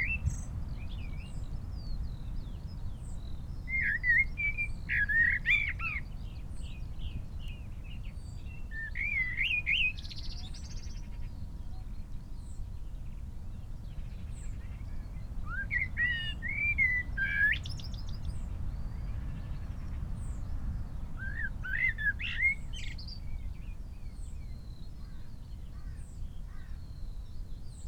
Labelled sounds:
Common Blackbird (Turdus merula)
- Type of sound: song